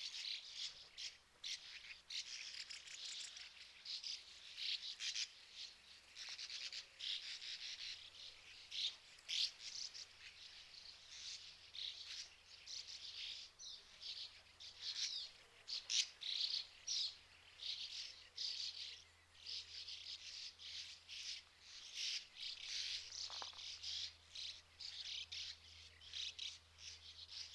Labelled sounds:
Sand Martin (Riparia riparia)
- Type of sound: call